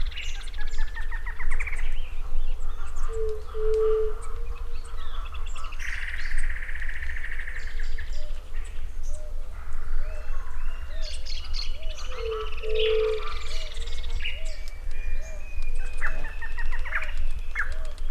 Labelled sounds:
Bolivian Slaty Antshrike (Thamnophilus sticturus)
- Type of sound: call, song
- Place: Estancia Capinzal, Bolivia
- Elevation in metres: 140
- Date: 2015-08-30 08:35
- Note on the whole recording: At least two birds (not seen) in understory of tall secondary woodland. Most birds part of an understory mixed flock. Call notes starting at 2:26.5